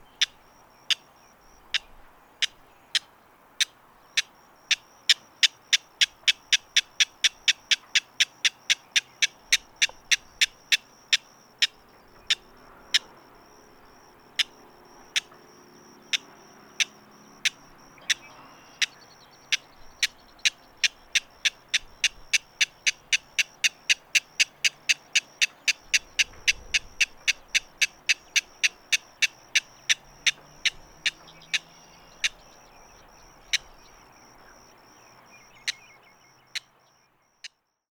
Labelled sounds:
Clapper Rail (Rallus crepitans)
- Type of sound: chamado